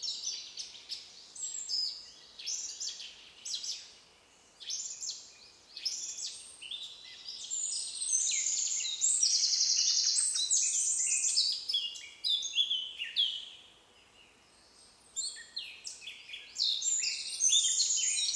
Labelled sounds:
Eurasian Wren (Troglodytes troglodytes)